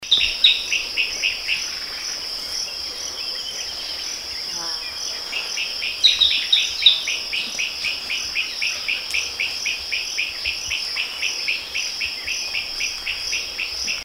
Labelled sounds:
Grey Apalis (Apalis cinerea)
- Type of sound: song
- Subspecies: sclateri
- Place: Mount Cameroon, Cameroon
- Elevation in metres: 1400
- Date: 2012-03-27
- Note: two birds moving through the canopy above us